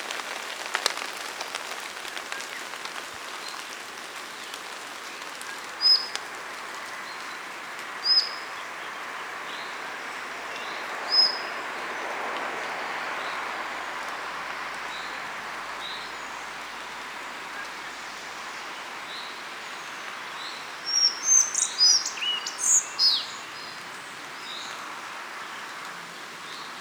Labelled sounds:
Collared Flycatcher (Ficedula albicollis)
- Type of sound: song